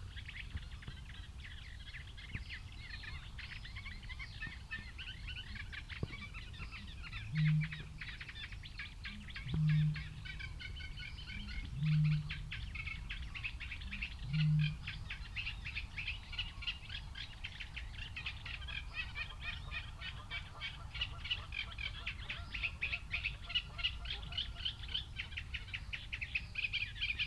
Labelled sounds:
Eurasian Bittern (Botaurus stellaris)
- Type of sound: song